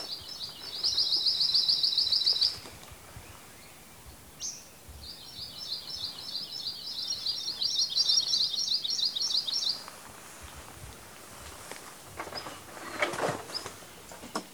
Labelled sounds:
Anianiau (Magumma parva)